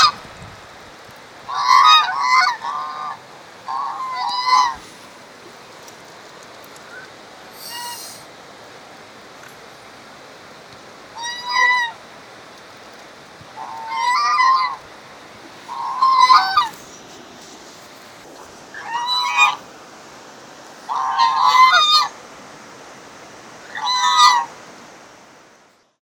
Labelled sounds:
Swan Goose (Anser cygnoides)
- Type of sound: call